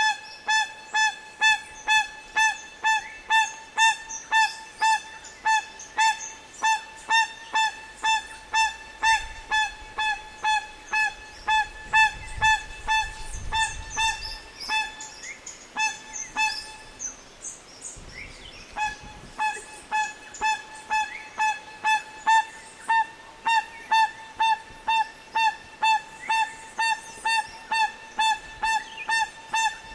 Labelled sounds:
Crested Guan (Penelope purpurascens)
- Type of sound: alarm call